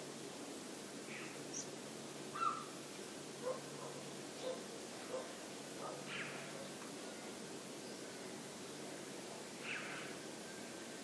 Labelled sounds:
Red-billed Chough (Pyrrhocorax pyrrhocorax)
- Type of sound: flight call
- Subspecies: pyrrhocorax
- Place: Knott End-on-Sea, Fylde, Lancashire, England, United Kingdom
- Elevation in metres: 0
- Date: 2018-03-20 10:14